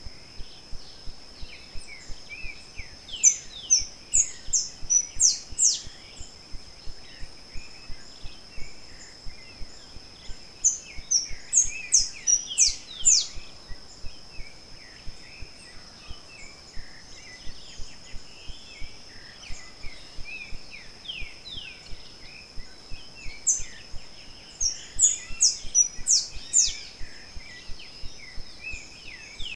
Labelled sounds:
Orange-headed Tanager (Thlypopsis sordida)
- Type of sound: song